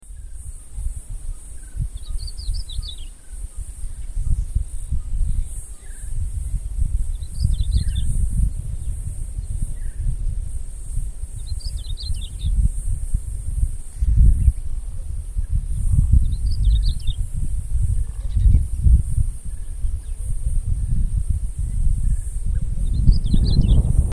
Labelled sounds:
Yellow-bellied Eremomela (Eremomela icteropygialis)
- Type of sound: song
- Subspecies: alexanderi
- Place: Gonse Forest, Burkina Faso
- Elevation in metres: 270
- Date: 2011-05-15 12:00